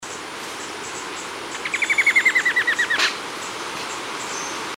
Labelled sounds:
Straight-billed Woodcreeper (Dendroplex picus)
- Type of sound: song
- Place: Santarém, Pará, Brazil
- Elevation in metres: 0
- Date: 2000-11-28 09:38
- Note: Ilha do Igarapé-açu, opposite Santarém